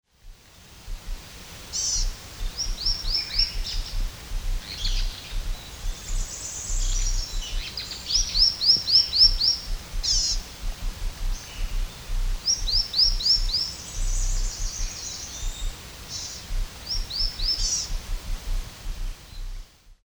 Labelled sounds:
White-browed Gnatcatcher (Polioptila bilineata)
- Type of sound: call, song
- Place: Guayas: Manglares Churute Ecological Reserve, Ecuador
- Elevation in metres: 100